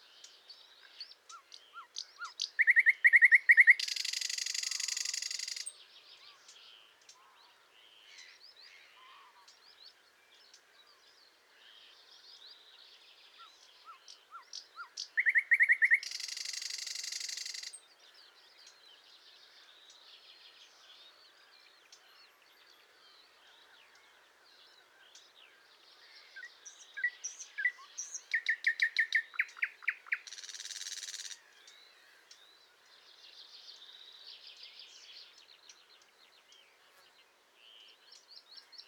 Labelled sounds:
Thrush Nightingale (Luscinia luscinia)